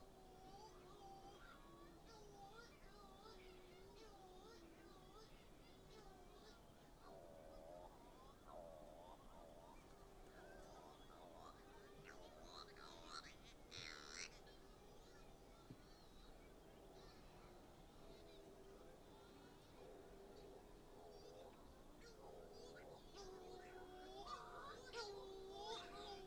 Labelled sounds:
Scopoli's Shearwater (Calonectris diomedea)